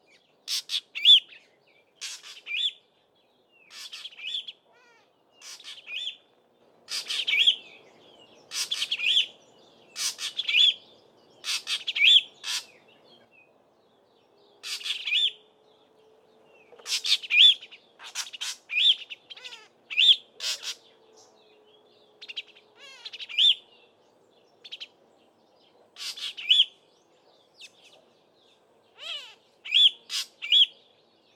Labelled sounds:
Fork-tailed Drongo (Dicrurus adsimilis)
- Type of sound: alarm call, imitation
- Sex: male
- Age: adult
- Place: Grahamstown, Western District, Eastern Cape, South Africa
- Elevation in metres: 600
- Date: 2020-12-09 06:30
- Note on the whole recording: This Fork-tailed Drongo was shouting at a Spotted Eagle-owl in a large tree in a suburban garden and in between the warning call, it was mimicking the warning call of the Spotted Eagle-owl